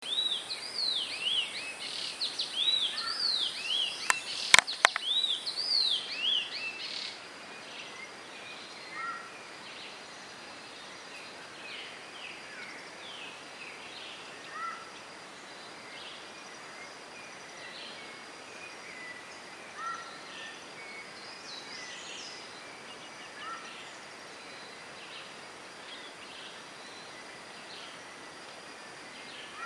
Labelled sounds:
Black-headed Tanager (Stilpnia cyanoptera)
- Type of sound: song
- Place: PN Aparados da Serra, Brazil
- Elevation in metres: 200
- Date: 2016-11-25 15:30